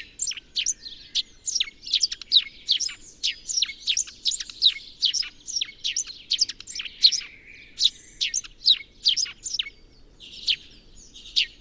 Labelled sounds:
Eurasian Tree Sparrow (Passer montanus)
- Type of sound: call